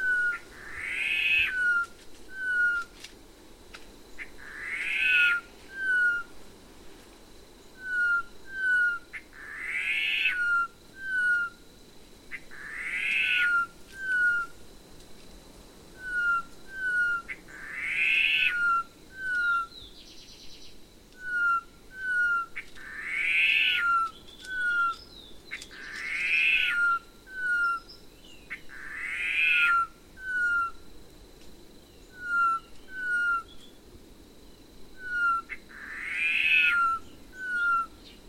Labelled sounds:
Albertine Sooty Boubou (Laniarius holomelas)
- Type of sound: duet